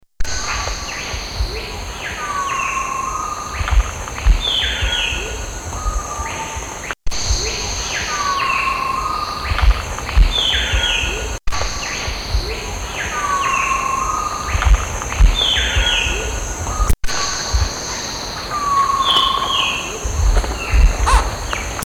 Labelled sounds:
Elusive Antpitta (Grallaria eludens)
- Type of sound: call
- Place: Manu Wildlife Centre, Madre de Dios, Peru
- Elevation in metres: 320
- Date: 2001-07-09 08:40